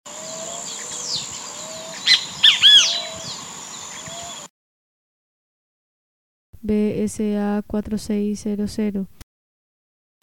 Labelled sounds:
Great Kiskadee (Pitangus sulphuratus)
- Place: Sin descripcion del lugar de colecta-Córdoba, Colombia
- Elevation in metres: 120
- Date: 1996-08-16